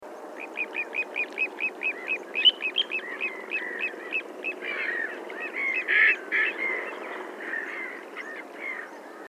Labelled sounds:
Little Ringed Plover (Charadrius dubius)
- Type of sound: call
- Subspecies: curonicus
- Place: Jaulnes, Seine-et-Marne, Île-de-France, France
- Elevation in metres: 50
- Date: 2016-03-24 16:30
- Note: On the ground